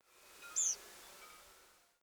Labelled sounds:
Tree Pipit (Anthus trivialis)
- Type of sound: flight call
- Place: Trizac, Cantal, Auvergne-Rhône-Alpes, France
- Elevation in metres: 1200
- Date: 2017-08-29 10:15